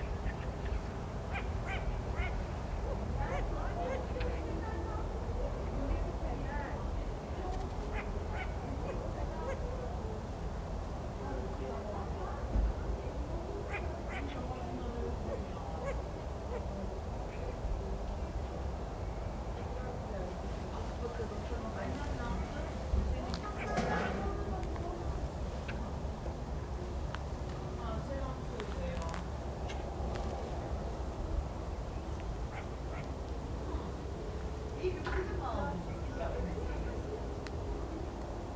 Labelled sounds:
Long-eared Owl (Asio otus)